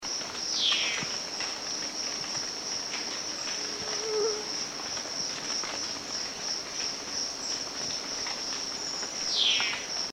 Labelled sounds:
White-crowned Manakin (Pseudopipra pipra)
- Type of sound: call
- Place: Allpahuayo-Mishana Reserve, Loreto, Peru
- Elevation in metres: 120
- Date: 2004-08-18